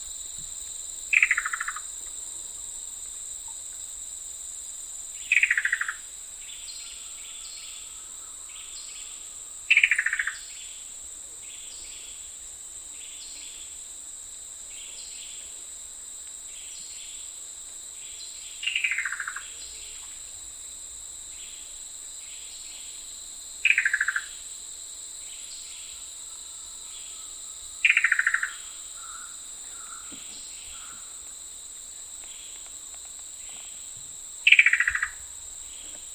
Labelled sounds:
Bold-striped Tit-Babbler (Mixornis bornensis)
- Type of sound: call
- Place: Lower Kinabatangan River, Sabah, Borneo, Malaysia
- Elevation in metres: 10
- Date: 2015-11-11 08:30